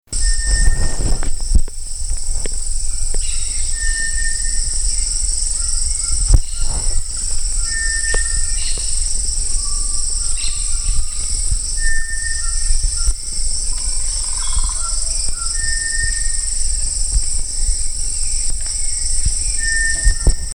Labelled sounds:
Cinereous Tinamou (Crypturellus cinereus)
- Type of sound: song
- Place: Eco Amazonía Lodge, Madre de Dios, Peru
- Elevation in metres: 200
- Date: 2003-09-26 16:00